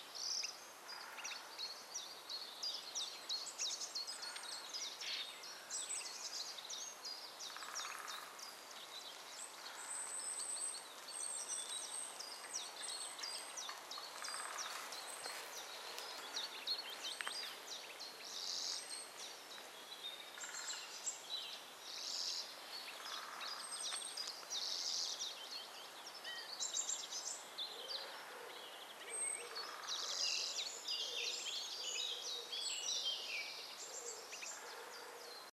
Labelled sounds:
Lesser Redpoll (Acanthis cabaret)